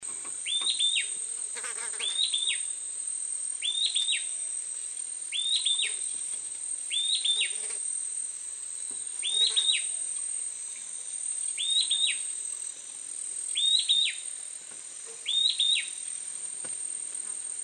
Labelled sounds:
Dot-backed Antbird (Hylophylax punctulatus)
- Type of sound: song
- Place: Pousada Thaimaçu. Rio Cururu, Brazil
- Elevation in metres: 180
- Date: 2003-04-13 11:00
- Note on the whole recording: in dense vegetation overhanging river